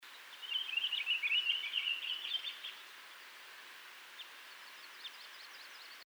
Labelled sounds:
Pine Grosbeak (Pinicola enucleator)
- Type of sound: song
- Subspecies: montana
- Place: Maligne Lake, Jasper National Park, Alberta, Canada
- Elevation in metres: 1700
- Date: 2014-06-12 09:37